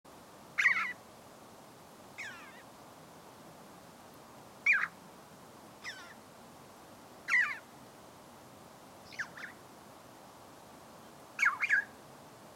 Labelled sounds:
Red-billed Chough (Pyrrhocorax pyrrhocorax)
- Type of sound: flight call, song
- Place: Ayni, Sughd Province, Tajikistan
- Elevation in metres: 3500
- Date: 2017-08-06 05:30